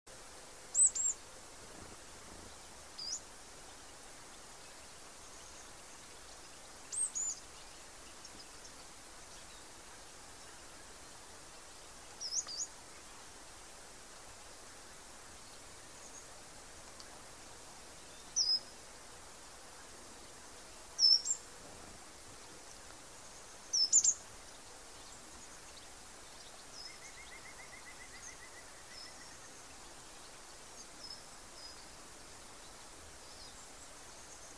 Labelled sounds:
Coal Tit (Periparus ater)
- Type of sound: call, song
- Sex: male
- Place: cortijo los quejigares, sierra de las nieves, málaga, andalucía, Spain
- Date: 2016-01-13
- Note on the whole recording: Parte 1 de 4. Songscape de carbonero garrapinos. El lugar consiste en un bosque de media montaña de quejigos y pinsapos con estrato arbustivo de majuelo, rosal silvestre, etc